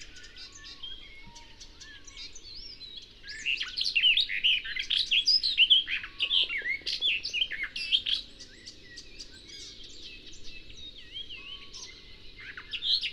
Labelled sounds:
Barred Warbler (Curruca nisoria)
- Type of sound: song